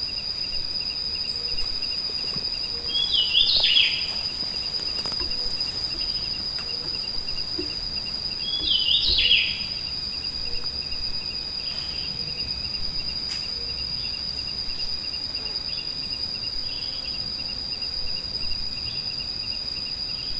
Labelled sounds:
Speckle-breasted Wren (Pheugopedius sclateri)
- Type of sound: song